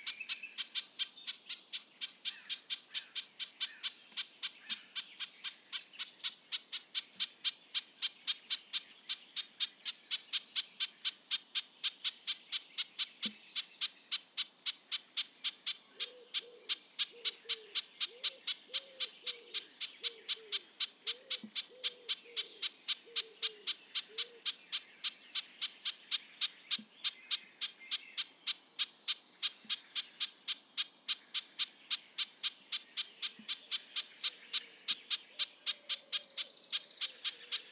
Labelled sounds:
Garden Warbler (Sylvia borin)
- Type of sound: alarm call